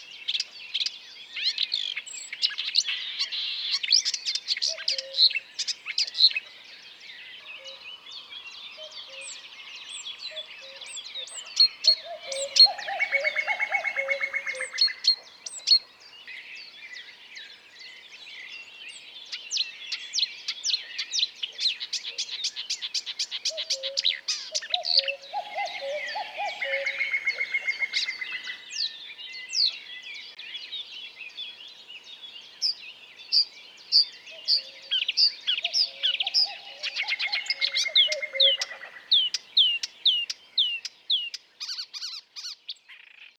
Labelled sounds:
Common Cuckoo (Cuculus canorus)
- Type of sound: call